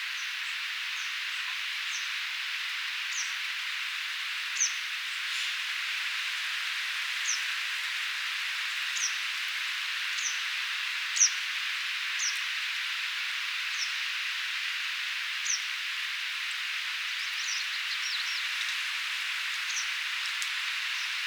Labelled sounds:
Grey Wagtail (Motacilla cinerea)
- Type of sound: call
- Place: Baikal Ringing Station, Tankhoy, Irkutsk, Russian Federation
- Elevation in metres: 440
- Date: 2018-05-19 05:48
- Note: Volume increase and high pass using Audacity. Atypical call, but heard from time to time here at Baikal - does not seems as an uncommon call